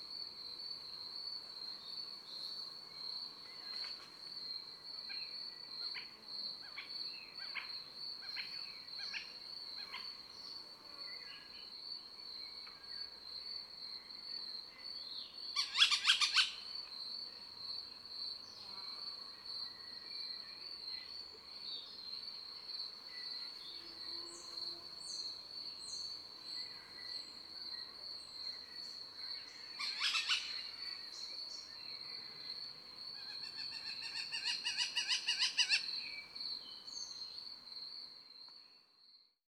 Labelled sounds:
Levant Sparrowhawk (Accipiter brevipes)
- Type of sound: song